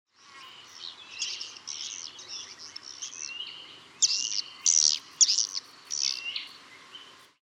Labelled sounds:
Germain's Swiftlet (Aerodramus germani)
- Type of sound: flight call
- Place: Kuala Selangor, Selangor, Malaysia
- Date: 2014-06-08 17:00